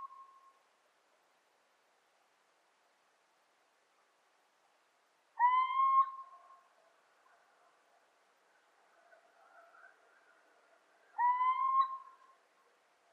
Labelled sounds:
Little Owl (Athene noctua)
- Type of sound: flight call